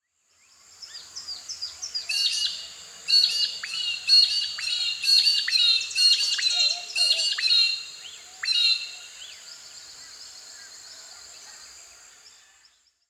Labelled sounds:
Magpie-lark (Grallina cyanoleuca)
- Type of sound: song
- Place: Twelve Mile Lagoon, Lakefield National Park, Queensland, Australia
- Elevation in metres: 50
- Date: 2018-09-04 08:00